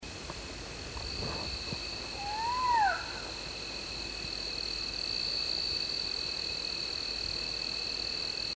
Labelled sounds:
Black-banded Owl (Strix huhula)
- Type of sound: call
- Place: Napo: 'Cabañas San Isidro', 1-2 km SW Cosanga, Ecuador
- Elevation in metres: 2050
- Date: 2005-02-19 19:00
- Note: Garden and pasture near humid forest